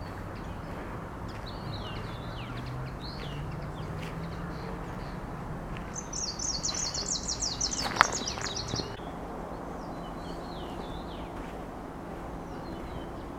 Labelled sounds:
Greenish Warbler (Phylloscopus trochiloides)
- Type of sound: song